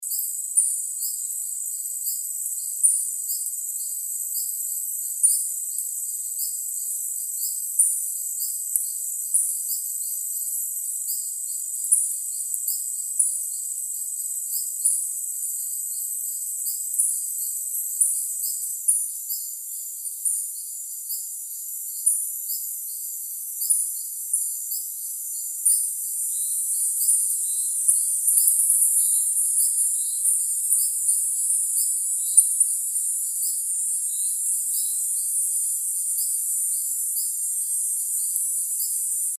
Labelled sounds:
Turquoise Tanager (Tangara mexicana)
- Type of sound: call
- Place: Bacia 112, Santarém, PA, Brazil
- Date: 2011-01-31 6:50
- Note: Projeto Amazônia Sustentável. Bird not seen